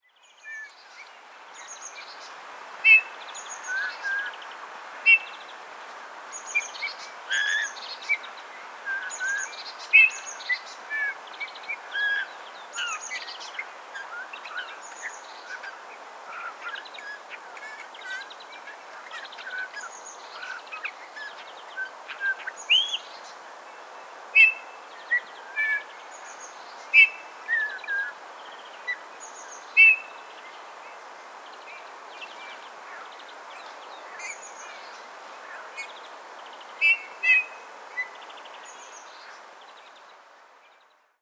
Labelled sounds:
Eurasian Bullfinch (Pyrrhula pyrrhula)
- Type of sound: call, song
- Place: Puotila, Helsinki, Uusimaa, Finland
- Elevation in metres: 10
- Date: 2022-02-20 10:30